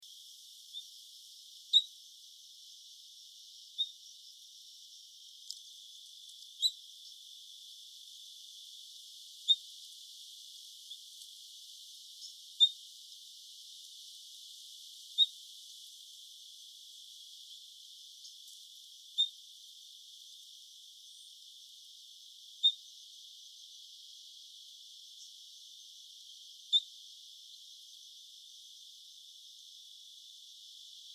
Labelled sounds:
Abert's Towhee (Melozone aberti)
- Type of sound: call
- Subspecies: aberti
- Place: San Simon Cienega, Cochise County, Arizona, United States
- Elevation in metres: 1100
- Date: 2008-09-21 08:27
- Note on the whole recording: [previously used subspecies 'vorhiesi' used by Phillips et al. not used by IOC now]